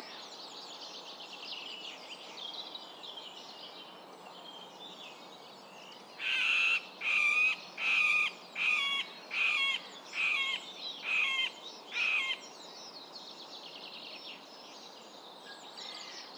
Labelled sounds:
Middle Spotted Woodpecker (Dendrocoptes medius)
- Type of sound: song
- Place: Arrondissement de Dinan (near Pluduno), Côtes-d'Armor, Brittany, France
- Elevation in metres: 50
- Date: 2024-04-11 08:30